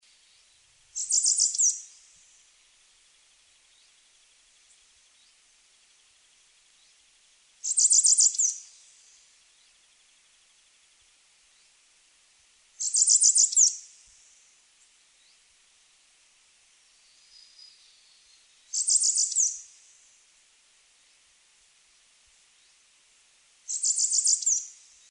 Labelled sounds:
Rusty Flowerpiercer (Diglossa sittoides)
- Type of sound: song
- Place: Tariquia, Los Pinos, Tarija, Bolivia
- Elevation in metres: 2600
- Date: 2005-01-21 7:58